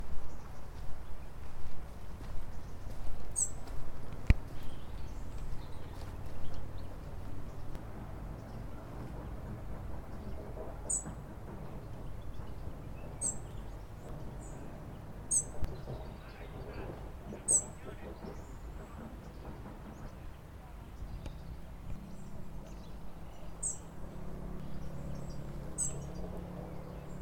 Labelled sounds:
European Robin (Erithacus rubecula)
- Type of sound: call
- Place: Baix Camp (near Cambrils), Tarragona, Catalunya, Spain
- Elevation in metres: 0
- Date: 2020-11-14 09:30